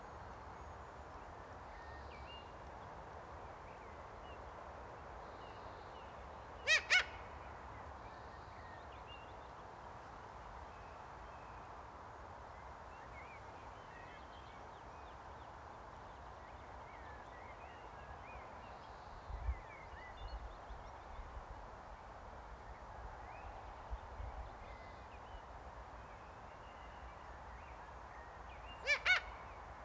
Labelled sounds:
Eurasian Eagle-Owl (Bubo bubo)
- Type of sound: alarm call
- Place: Protected species, Sweden
- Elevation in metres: 30
- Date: 2022-05-29 18:40